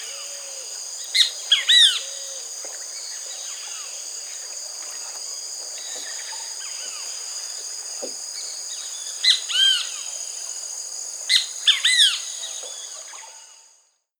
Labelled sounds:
Great Kiskadee (Pitangus sulphuratus)
- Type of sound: song
- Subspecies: sulphuratus
- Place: Sani Lodge, Sucumbíos, Ecuador
- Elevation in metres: 240
- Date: 2019-06-25 07:30